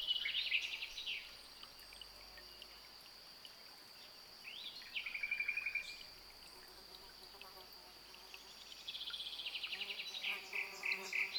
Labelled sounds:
Common Nightingale (Luscinia megarhynchos)
- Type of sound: song